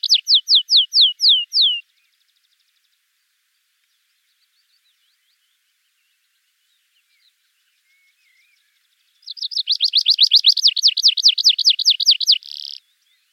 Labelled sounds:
Tree Pipit (Anthus trivialis)
- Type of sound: song